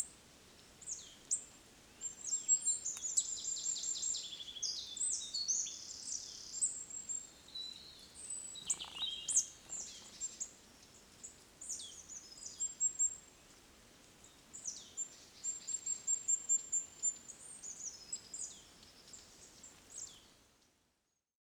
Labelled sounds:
Marsh Tit (Poecile palustris)
- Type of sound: call